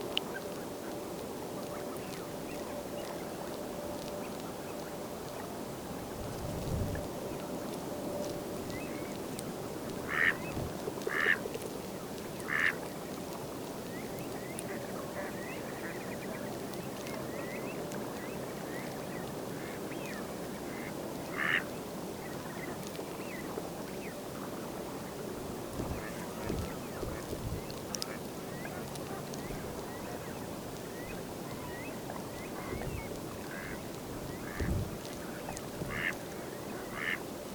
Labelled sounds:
Mallard (Anas platyrhynchos)
- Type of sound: call